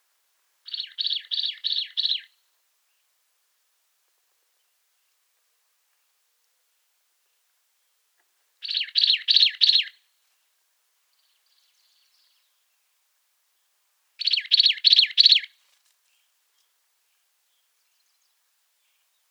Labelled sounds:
Juniper Titmouse (Baeolophus ridgwayi)